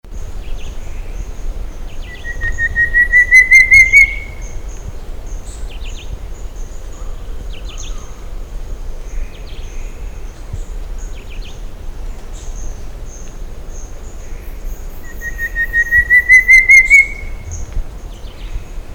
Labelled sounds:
Speckle-breasted Antpitta (Cryptopezus nattereri)
- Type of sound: song
- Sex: male
- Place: Serra do Mar State Park. Cunha, Brazil
- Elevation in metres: 1100
- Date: 2005-12-15 10:00